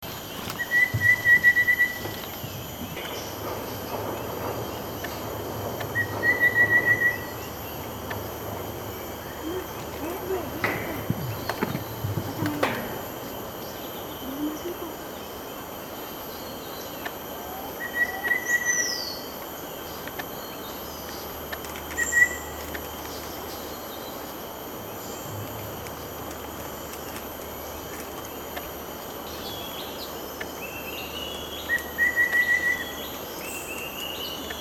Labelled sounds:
Rufous-fronted Babbler (Cyanoderma rufifrons)
- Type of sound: song
- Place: Amo, Temburong District, Brunei
- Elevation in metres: 100
- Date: 2019-04-30 07:00